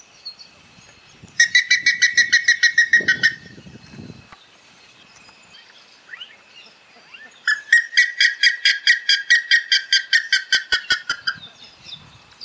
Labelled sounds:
Plumbeous Ibis (Theristicus caerulescens)
- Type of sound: song
- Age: adult
- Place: Pisicultura - Goiânia, Goiânia, Goiás, Brazil
- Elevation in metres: 700
- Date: 2020-10-15 9:59